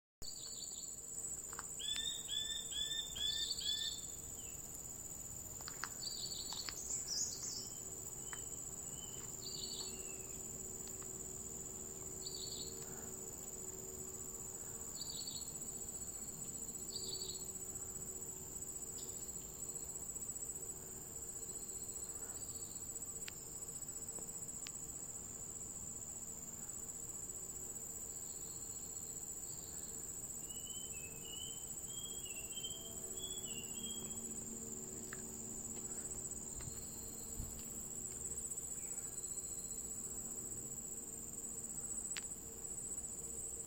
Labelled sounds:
Rufous Woodpecker (Micropternus brachyurus)
- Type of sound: song
- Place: Kampung Kota Batu, Kota Batu, Brunei-Muara District, Brunei
- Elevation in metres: 100
- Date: 2021-02-06 17:30
- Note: No modification of recording. Heavily disturbed secondary forest on hill slope with Acacia mangium. Bird calling from dense vegetation. Not seen but calling continued for several minutes. Bird reacted to play back by calling but didn't show itself. Call id by Bas van Balen